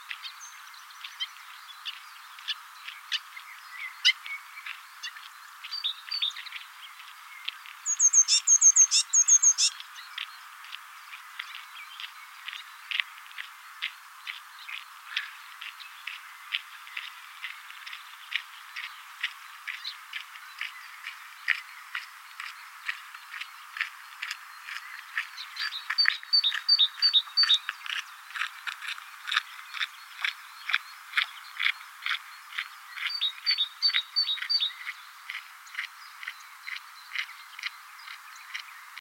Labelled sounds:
Great Tit (Parus major)
- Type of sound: song